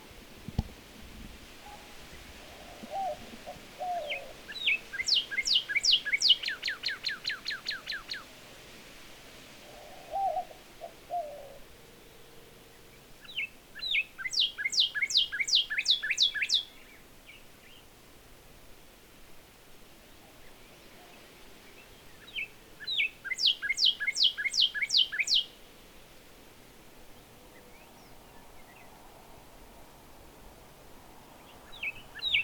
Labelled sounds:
Northern Cardinal (Cardinalis cardinalis)
- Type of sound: song